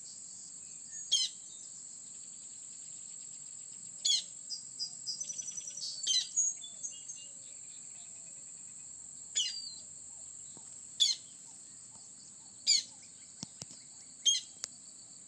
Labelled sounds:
Virginia Rail (Rallus limicola)